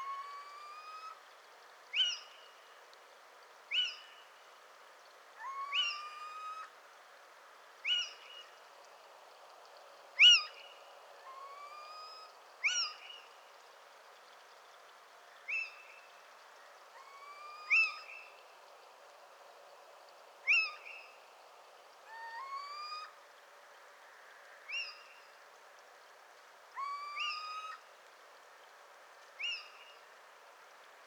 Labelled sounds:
Little Owl (Athene noctua)
- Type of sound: song